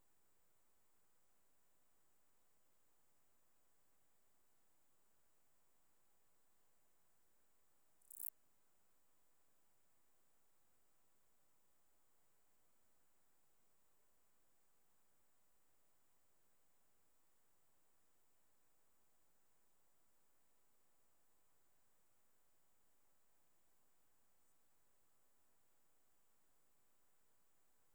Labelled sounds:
Stal's Saddle Bush-cricket (Lluciapomaresius stalii)
- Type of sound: calling song